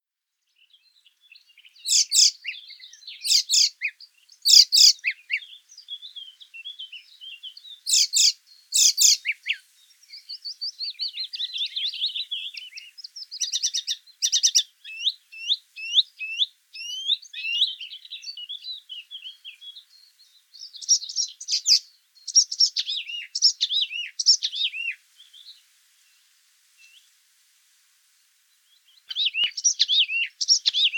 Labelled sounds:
Icterine Warbler (Hippolais icterina)
- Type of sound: song
- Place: Egmond-Binnen, Bergen, Noord-Holland, Netherlands
- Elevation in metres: 10
- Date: 2019-06-06 11:30